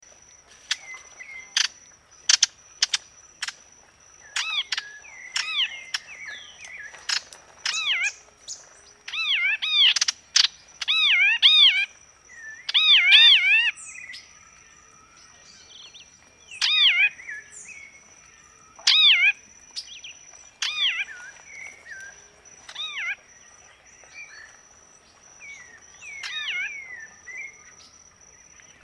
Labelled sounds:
Moustached Wren (Pheugopedius genibarbis)
- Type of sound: call
- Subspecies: intercedens
- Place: Pousada Penhasco, Chapada dos Guimarães, Mato Grosso, Brazil
- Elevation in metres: 800
- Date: 2012-10-04 17:15
- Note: natural vocalizations; multiple call types from a pair of birds moving low through a dense bamboo thicket